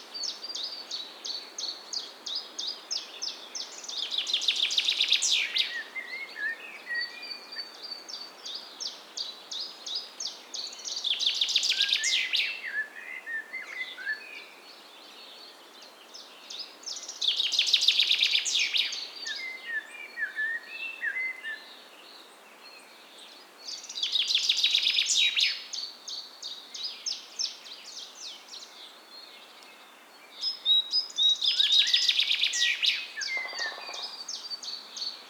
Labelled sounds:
Common Chaffinch (Fringilla coelebs)
- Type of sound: song